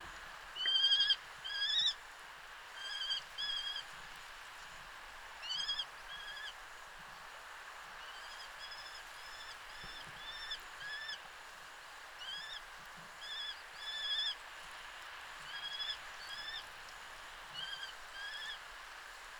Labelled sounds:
Aplomado Falcon (Falco femoralis)
- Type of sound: call
- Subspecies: septentrionalis
- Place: Cansaburro Actopan, Veracruz, Mexico
- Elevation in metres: 30
- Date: 2019-07-27 12:30